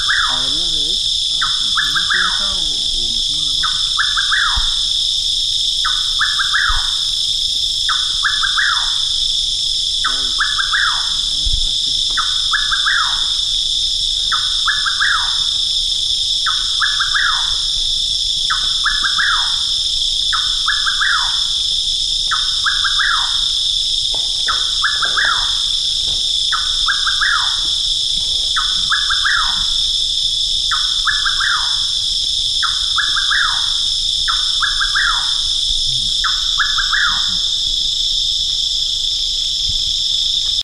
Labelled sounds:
Rufous Nightjar (Antrostomus rufus)
- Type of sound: call